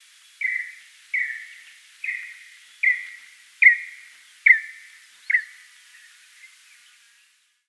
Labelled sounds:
Singing Honeyeater (Gavicalis virescens)
- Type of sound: call
- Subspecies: sonorus
- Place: Mount Hope, Cobar Shire Council, New South Wales, Australia
- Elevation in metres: 140
- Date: 2017-09-10 08:00